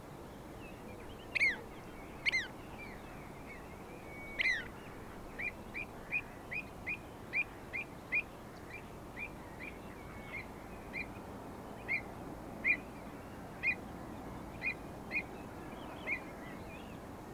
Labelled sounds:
Pied Avocet (Recurvirostra avosetta)
- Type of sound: call
- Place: Steart Marshes, Somerset, England, United Kingdom
- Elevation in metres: 10
- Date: 2020-06-15 19:24
- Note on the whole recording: The track opens with alarm whistles followed by chirp calls. This recording also includes chuckle calls from 2:16. They are low pitched, approx 800 Hz. Recorded with an Olympus LS-12 and Sennheiser ME66 loosely fixed to a hide. Moderately edited below 400 Hz to reduce distant road noise